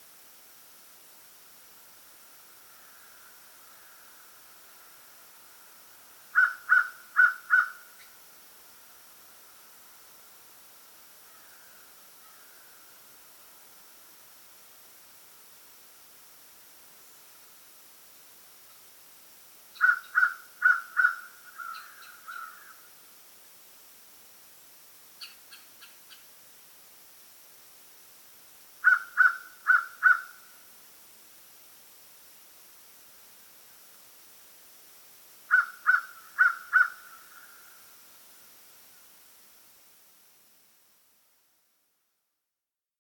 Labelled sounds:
American Crow (Corvus brachyrhynchos)
- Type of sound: call